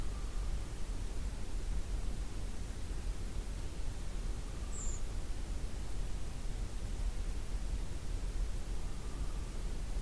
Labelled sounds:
Redwing (Turdus iliacus)
- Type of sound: nocturnal flight call
- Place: Nieuwvliet, Sluis, Zeeland, Netherlands
- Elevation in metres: 0
- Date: 2021-10-29 03:43